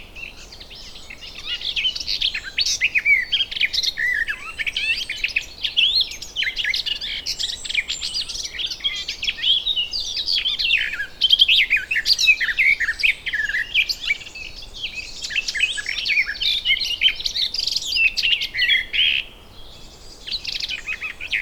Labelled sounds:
Garden Warbler (Sylvia borin)
- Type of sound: song